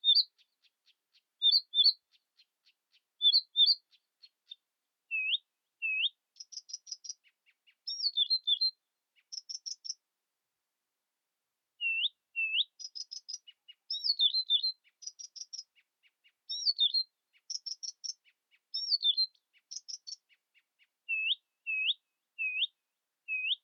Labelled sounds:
Blyth's Reed Warbler (Acrocephalus dumetorum)
- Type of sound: song